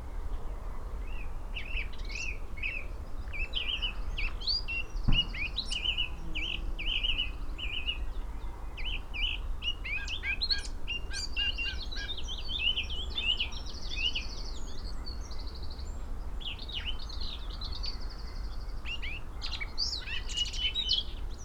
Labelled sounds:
Eurasian Blackcap (Sylvia atricapilla)
- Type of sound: song